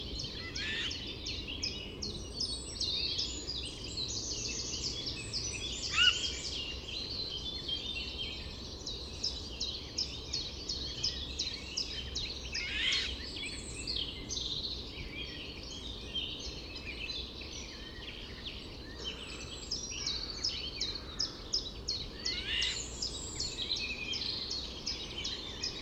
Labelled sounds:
Eurasian Golden Oriole (Oriolus oriolus)
- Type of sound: call
- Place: Le Havre, Seine-Maritime, Normandie, France
- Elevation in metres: 90
- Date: 2021-05-07 12:30
- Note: Dodotronic parabolic stereo mic (2X AOM5024) + Tascam DR05X